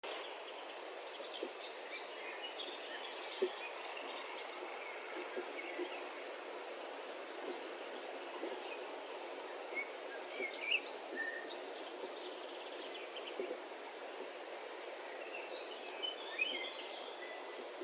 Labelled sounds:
Dunnock (Prunella modularis)
- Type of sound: call
- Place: Augsburg, Hugenotten Weg -7brusta.nihol, Germany
- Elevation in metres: 500
- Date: 2017-05-23 15:00
- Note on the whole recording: "male?" -- in mixed forest -- sound was trapped :habi-{WIS.bach}